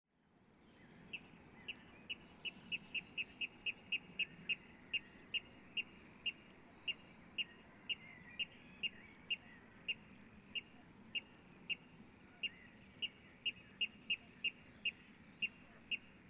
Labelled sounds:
Water Rail (Rallus aquaticus)
- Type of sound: call
- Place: Lewsze Peatworks, Podlaskie Voivodeship, Poland
- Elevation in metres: 140
- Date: 2017-06-09 20:30